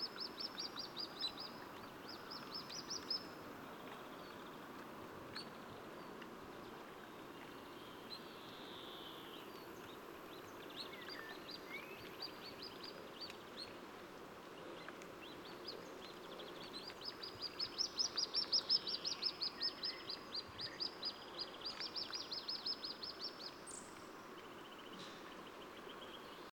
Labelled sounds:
Little Grebe (Tachybaptus ruficollis)
- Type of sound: begging call